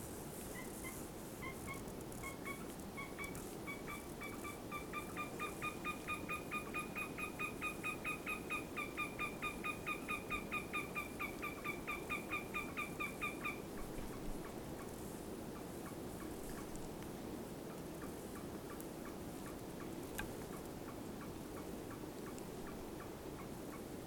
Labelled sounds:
Long-tailed Tapaculo (Scytalopus micropterus)
- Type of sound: call